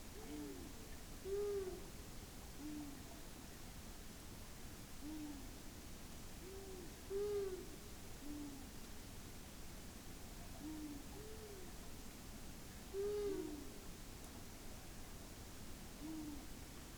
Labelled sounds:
Long-eared Owl (Asio otus)
- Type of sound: song